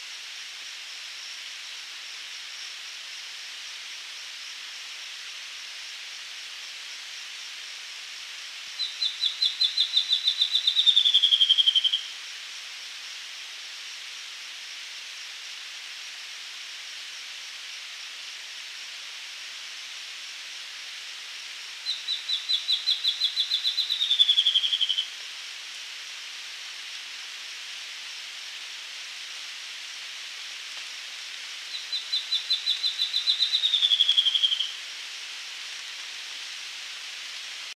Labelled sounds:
Rufous-faced Antbird (Myrmelastes rufifacies)
- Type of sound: song